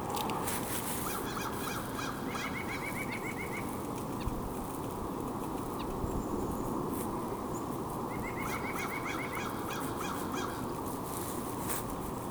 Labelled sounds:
White-breasted Nuthatch (Sitta carolinensis)